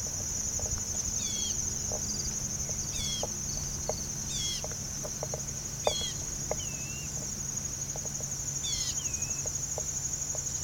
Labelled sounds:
Grey Catbird (Dumetella carolinensis)
- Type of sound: begging call